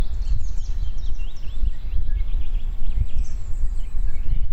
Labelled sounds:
Willow Warbler (Phylloscopus trochilus)
- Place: Peine (near Edemissen), Niedersachsen, Germany
- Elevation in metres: 60
- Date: 2021-04-04 12:30